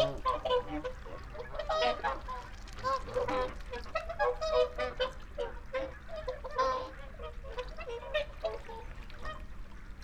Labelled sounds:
Whooper Swan (Cygnus cygnus)